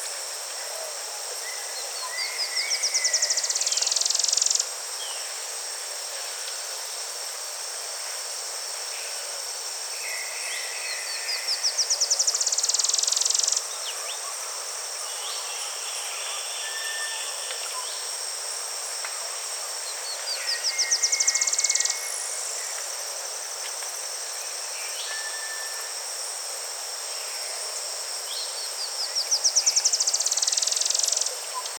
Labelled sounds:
Chestnut-shouldered Antwren (Euchrepomis humeralis)
- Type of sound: song